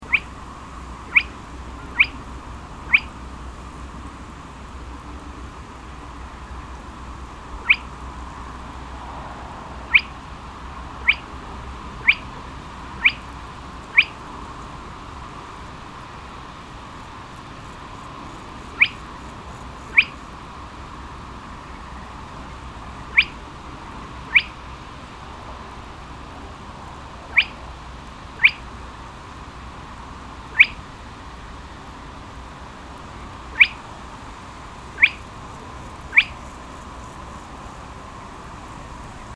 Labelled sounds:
Spotted Crake (Porzana porzana)
- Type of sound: song
- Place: Belgium Bourgoyen Ossemeersen, Belgium
- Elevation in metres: 20
- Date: 2012-07-17 22:30